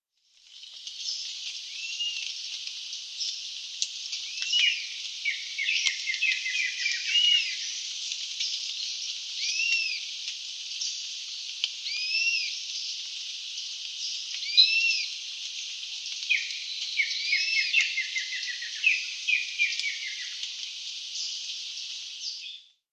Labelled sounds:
Chestnut-capped Puffbird (Bucco macrodactylus)
- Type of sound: song
- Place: Pantiacolla Lodge, Madre de Dios, Peru
- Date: 2009-07-27 07:00
- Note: ID certainty 100%. (Archiv. tape 545 side A track 29 seq. A)